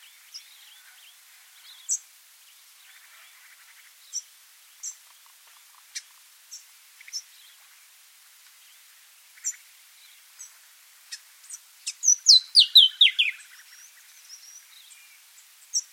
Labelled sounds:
Grey Sunbird (Cyanomitra veroxii)